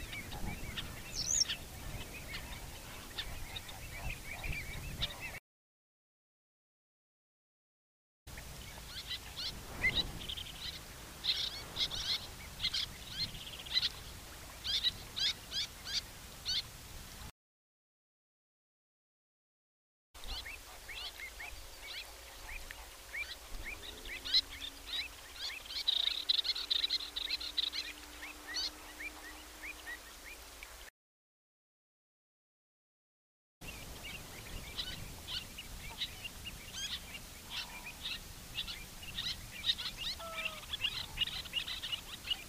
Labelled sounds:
Little Tern (Sternula albifrons)